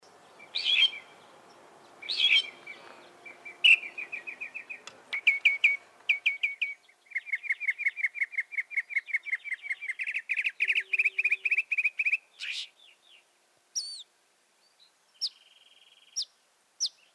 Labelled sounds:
Northern Mockingbird (Mimus polyglottos)
- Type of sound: song
- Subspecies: polyglottos
- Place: Point Loma, San Diego, California, United States
- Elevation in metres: 100
- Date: 2001-06-01 08:00
- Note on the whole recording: individual No 2 recorded on this date; counter-singing to No 1 (XC351829); vocalizations in flight after 1:47 and 4:55; interval shortened in mp3 by 18 seconds at 2:02 for first annotation